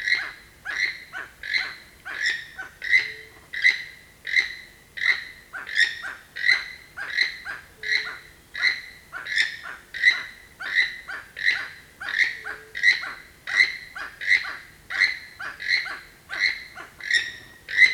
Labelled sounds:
Keel-billed Toucan (Ramphastos sulfuratus)
- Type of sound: song